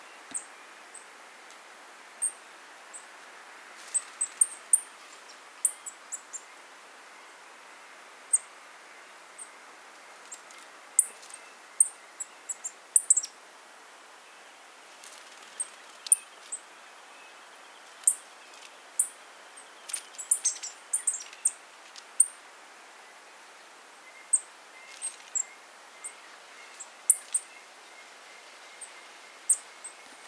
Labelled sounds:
Black-capped Hemispingus (Kleinothraupis atropileus)
- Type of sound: call
- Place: Reserva Tapichalaca, Zamora Chinchipe, Ecuador
- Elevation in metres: 2500
- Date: 2019-11-15 00:00